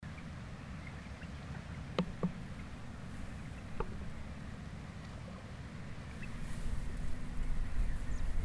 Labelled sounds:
Silvery Grebe (Podiceps occipitalis)
- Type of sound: call
- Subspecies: occipitalis
- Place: Lagunas Sanitarias de General Pico, Maraco, La Pampa, Argentina
- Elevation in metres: 120
- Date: 2011-11-09 16:50